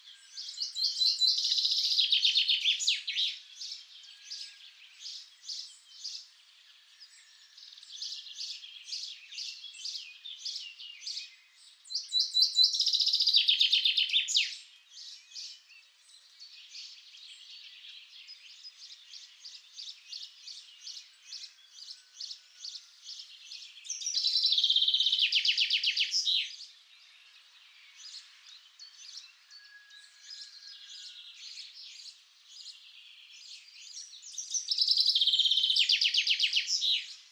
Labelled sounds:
Common Chaffinch (Fringilla coelebs)
- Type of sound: song
- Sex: male
- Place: Plélan-le-Grand, Ille-et-Vilaine, Bretagne, France
- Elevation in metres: 140
- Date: 2021-04-29 10:00
- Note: Recorded with Tascam DR05X and Dodotronic parabole